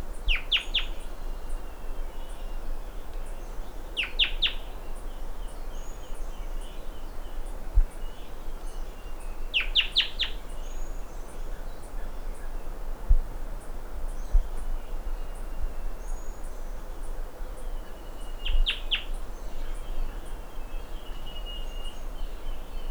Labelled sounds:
Rufous-breasted Antpitta (Grallaricula leymebambae)
- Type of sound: Call +subsong + alarm call